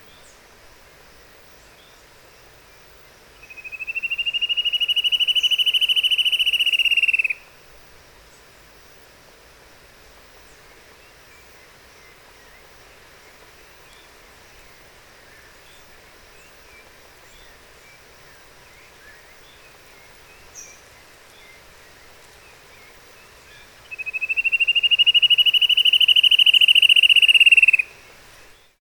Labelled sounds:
Spot-backed Antshrike (Hypoedaleus guttatus)
- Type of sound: song